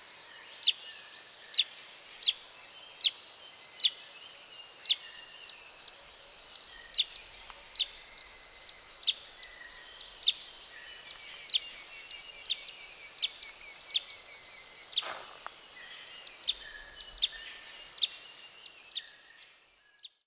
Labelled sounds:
Rufescent Prinia (Prinia rufescens)
- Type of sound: song